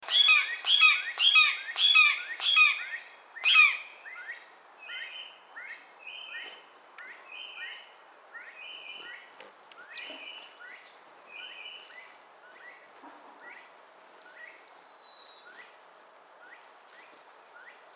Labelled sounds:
Brown Jay (Psilorhinus morio)
- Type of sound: call
- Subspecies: morio
- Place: Rancho Naturalista, Costa Rica
- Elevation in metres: 950
- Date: 2016-12-08 06:45